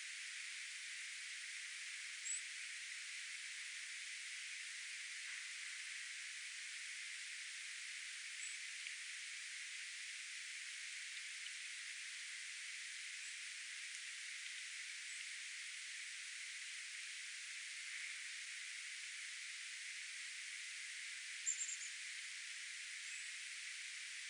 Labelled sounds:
European Crested Tit (Lophophanes cristatus)
- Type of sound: call